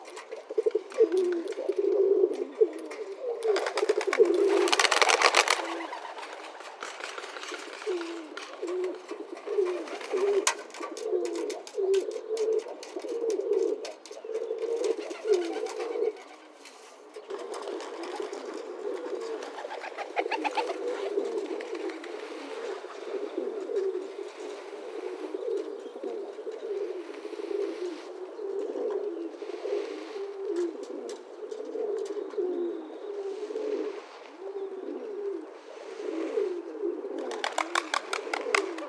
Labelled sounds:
Rock Dove (Columba livia)
- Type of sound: call, flight call, song
- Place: Gmina Hańsk (near Wojciechów), włodawski, lubelskie, Poland
- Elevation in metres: 160
- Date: 2019-03-20 09:00